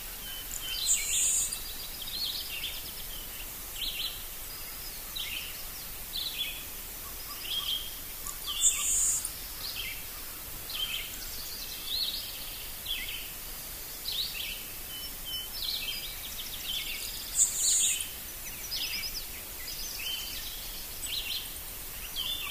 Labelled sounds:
Red-eyed Vireo (Vireo olivaceus)
- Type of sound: song